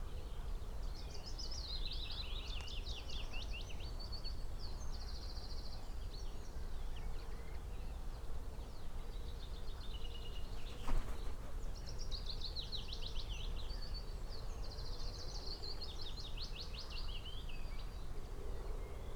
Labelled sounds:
Eurasian Blackcap (Sylvia atricapilla)
- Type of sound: song